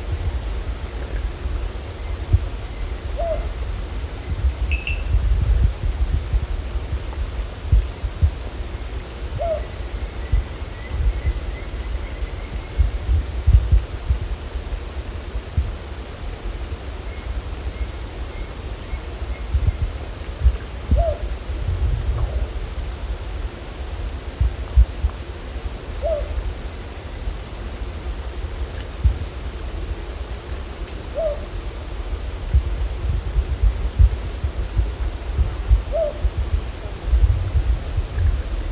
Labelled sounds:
Jocotoco Antpitta (Grallaria ridgelyi)
- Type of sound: call